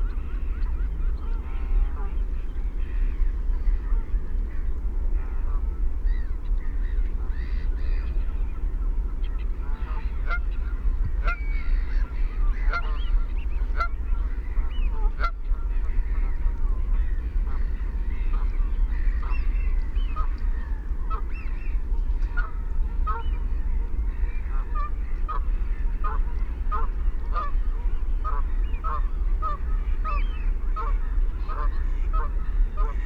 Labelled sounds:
Canada Goose (Branta canadensis)
- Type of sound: call